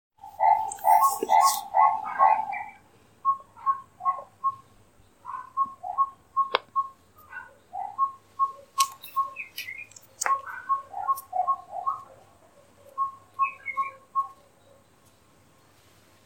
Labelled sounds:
Yellow-rumped Tinkerbird (Pogoniulus bilineatus)
- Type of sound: call
- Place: Durban Metro (near Gillitts), Durban Metro, KwaZulu-Natal, South Africa
- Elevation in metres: 600
- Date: 2020-03-29 10:00
- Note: Background noise reduction used